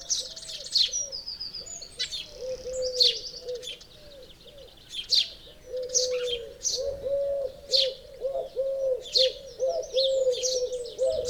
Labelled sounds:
Eurasian Tree Sparrow (Passer montanus)
- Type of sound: call